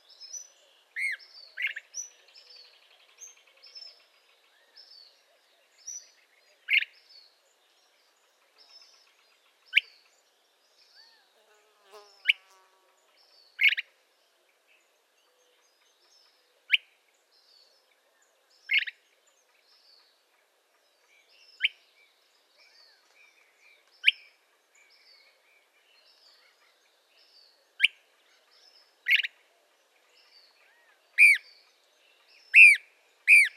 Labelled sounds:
Brown-crested Flycatcher (Myiarchus tyrannulus)